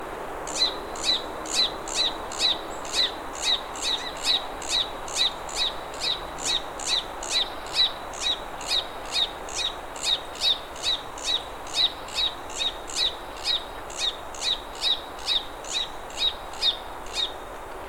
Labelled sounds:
Rufous-browed Wren (Troglodytes rufociliatus)
- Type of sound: call
- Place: San Cristóbal de las Casas, Chiapas, Mexico
- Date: 1998-11-23 07:00
- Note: ID certainty 100%. (Archiv. tape 70 side B track 48 seq. C)